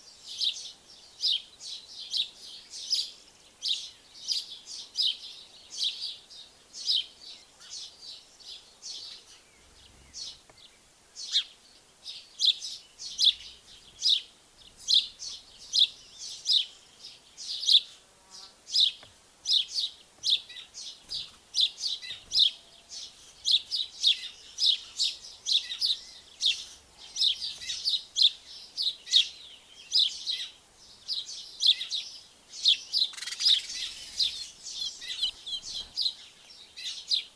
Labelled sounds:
House Sparrow (Passer domesticus)